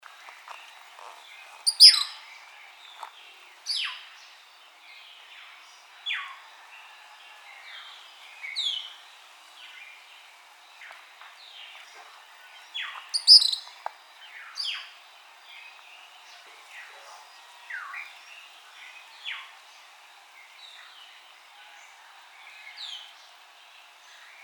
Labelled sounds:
Grey Kingbird (Tyrannus dominicensis)
- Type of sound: call, dawn song
- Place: Hacienda Juanita's, W of Maricao, Puerto Rico
- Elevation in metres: 500
- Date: 2009-04-02 5:50
- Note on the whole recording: Interrupted from giving natural dawn song by my presence. After a few calls, it returned to dawn song